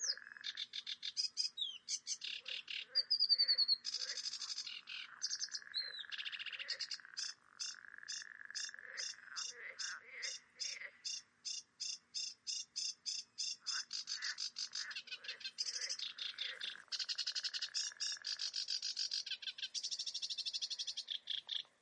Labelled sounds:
Sedge Warbler (Acrocephalus schoenobaenus)
- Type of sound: song